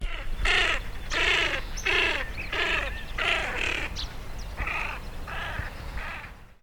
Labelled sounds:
Common Pochard (Aythya ferina)
- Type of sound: flight call
- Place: Tychy, Tychy, śląskie, Poland
- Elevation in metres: 260
- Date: 2019-04-22 07:30
- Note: City park with ponds, ZOOM H1